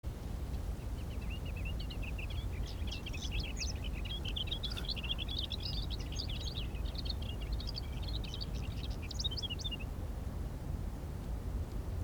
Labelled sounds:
Booted Warbler (Iduna caligata)
- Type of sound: song
- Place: Cheboksarskiy Rayon, Chuvashia, Russian Federation
- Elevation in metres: 140
- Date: 2018-06-18 11:00